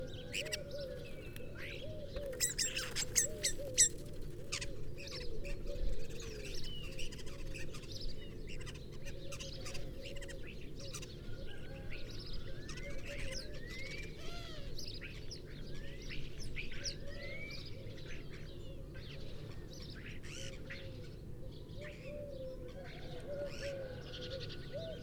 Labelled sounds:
Common Starling (Sturnus vulgaris)
- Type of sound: call
- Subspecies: vulgaris
- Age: adult
- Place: Ryedale District (near Helperthorpe), North Yorkshire, England, United Kingdom
- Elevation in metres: 80
- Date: 2021-02-13 07:16